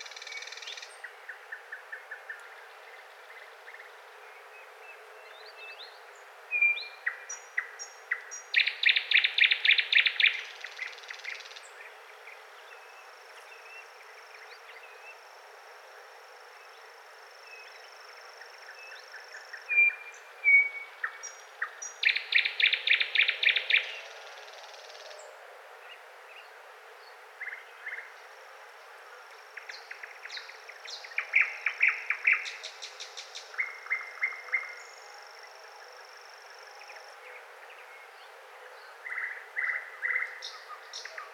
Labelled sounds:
Thrush Nightingale (Luscinia luscinia)
- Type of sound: song